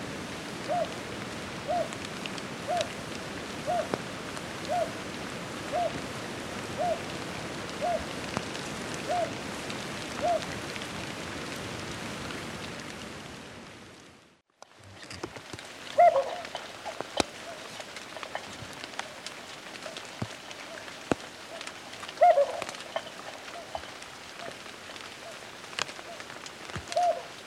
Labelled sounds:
Jocotoco Antpitta (Grallaria ridgelyi)